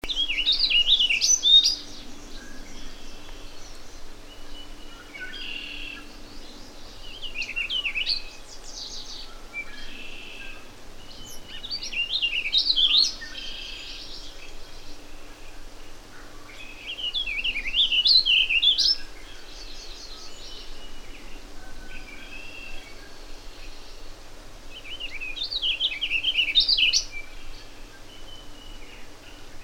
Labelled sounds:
Warbling Vireo (Vireo gilvus)
- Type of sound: song
- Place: 3 km south of Fishing Lake, SK, Canada
- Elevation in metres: 3
- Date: 2013-06-04 19:45